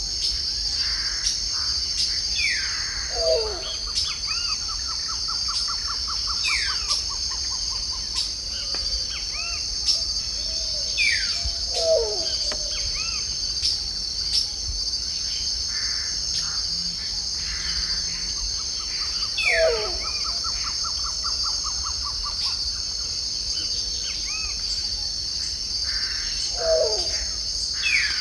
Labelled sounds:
Zigzag Heron (Zebrilus undulatus)
- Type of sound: call